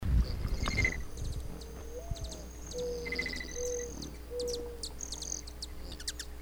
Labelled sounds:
Black-chinned Hummingbird (Archilochus alexandri)
- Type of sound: call
- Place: Portal, Arizona, United States
- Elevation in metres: 1400
- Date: 2013-04-19 16:58
- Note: two "u" display dives with trill at bottom; much calling of Broad-tailed plus wing whine; Black-chin calls at end, with a little bit of brief, faint Black-chin shuttle display after the dives